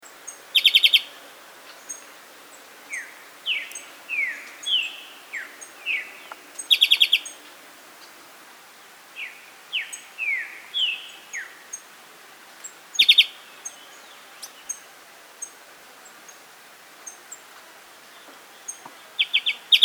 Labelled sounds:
Thick-billed Euphonia (Euphonia laniirostris)
- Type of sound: call
- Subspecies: hypoxantha
- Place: Jorupe NR, Loja, Ecuador
- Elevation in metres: 650
- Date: 2018-03-26